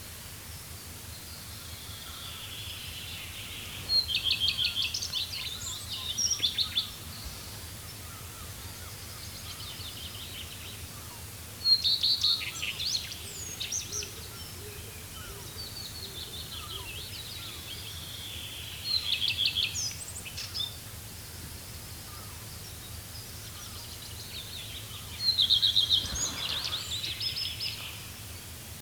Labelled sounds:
Common Redstart (Phoenicurus phoenicurus)
- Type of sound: song